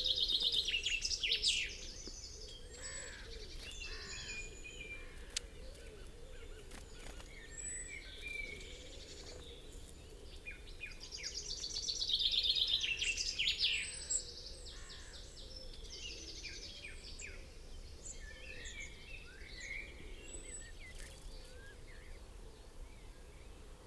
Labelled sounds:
Long-tailed Tit (Aegithalos caudatus)
- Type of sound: call